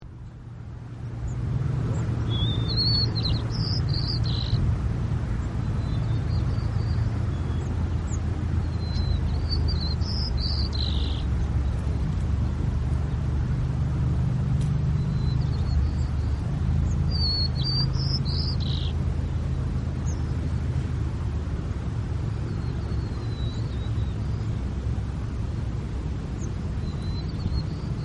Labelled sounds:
White-crowned Sparrow (Zonotrichia leucophrys)
- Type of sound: alarm call, song
- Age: adult
- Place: Newport Beach, Orange County, California, United States
- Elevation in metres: 54
- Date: 2019-10-25 16:49
- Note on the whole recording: A group of birds, singing and calling, nearby and distant, that were in bushes and dry grasses next to a paved walking trail